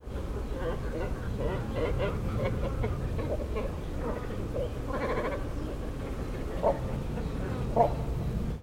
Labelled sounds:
Great Cormorant (Phalacrocorax carbo)
- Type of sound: call
- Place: Landkreis Vorpommern-Greifswald (near Bugewitz), Mecklenburg-Vorpommern, Germany
- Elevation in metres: 0
- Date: 2020-07-13 18:00